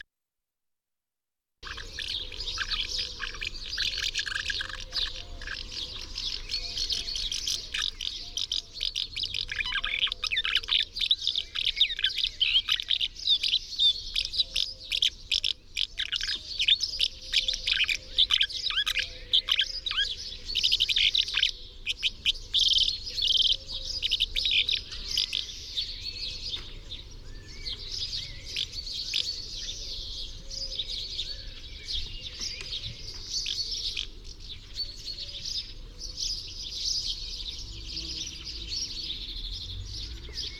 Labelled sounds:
Common House Martin (Delichon urbicum)
- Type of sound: call
- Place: Ryedale District (near Helperthorpe), North Yorkshire, England, United Kingdom
- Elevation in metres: 80
- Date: 2009-05-23
- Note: House martin call ... not filtered ... parabolic ... background noise ... recorded early morning